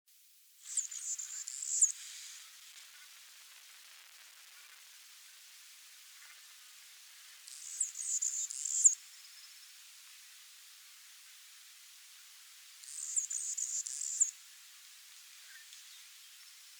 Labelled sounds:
Anna's Hummingbird (Calypte anna)
- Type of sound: song
- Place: San Quintin (Estero), Baja California, Mexico
- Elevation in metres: 0
- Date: 2001-03-04